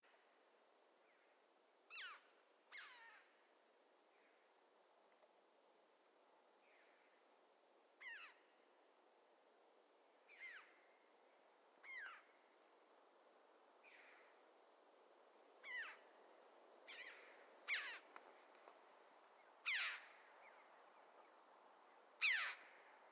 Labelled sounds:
Red-billed Chough (Pyrrhocorax pyrrhocorax)
- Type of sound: flight call
- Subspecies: barbarus
- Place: Isla de la Palma (near El Paso), Santa Cruz de Tenerife, Canary Islands, Spain
- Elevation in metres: 1600
- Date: 2013-02-20 15:00